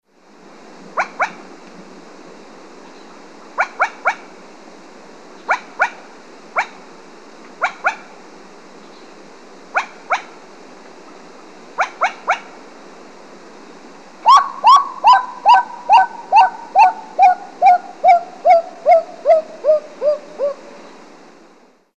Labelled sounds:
Black-throated Huet-huet (Pteroptochos tarnii)
- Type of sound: song
- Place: Argentina PN Lanin-Termas de Epulafquen, Neuquen, Argentina
- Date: 2002-01-24